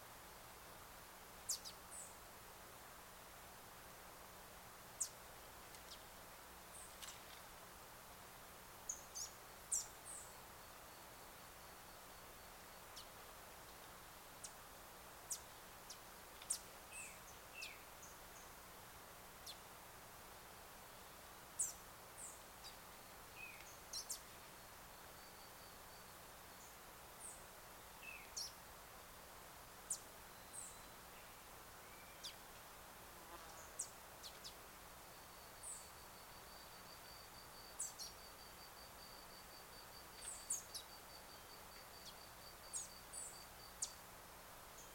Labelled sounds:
Bay-headed Tanager (Tangara gyrola)